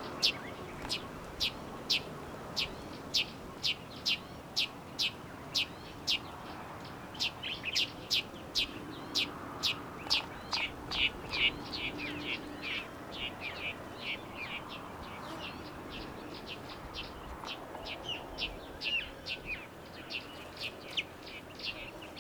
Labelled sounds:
Western Black-headed Batis (Batis erlangeri)